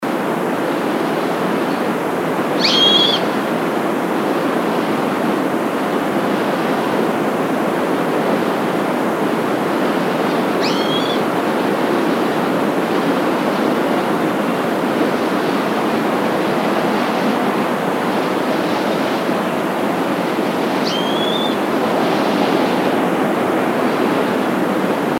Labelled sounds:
Striated Earthcreeper (Geocerthia serrana)
- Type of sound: call
- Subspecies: serrana
- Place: Peru Pasco: near La Quinua, Peru
- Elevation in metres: 3800
- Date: 1987-02-07